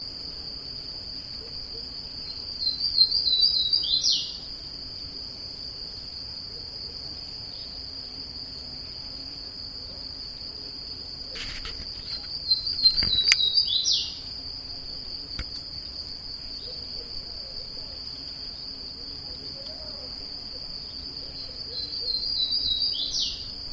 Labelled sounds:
Fan-tailed Warbler (Basileuterus lachrymosus)
- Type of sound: song
- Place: Apaneca, Ahuachapán, Parche de Bosque Las Isabellas, El Salvador
- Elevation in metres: 1100
- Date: 2013-04-06 08:00